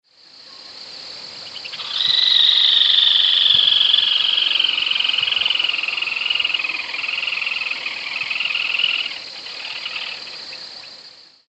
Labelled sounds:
Rufous-sided Crake (Laterallus melanophaius)
- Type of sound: song
- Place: Acambuco, Tartagal, Salta, Argentina
- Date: 2005-09-30